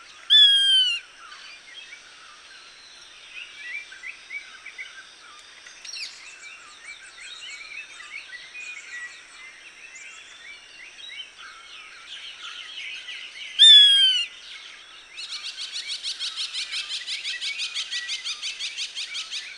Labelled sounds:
Lesser Yellownape (Picus chlorolophus)
- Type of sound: call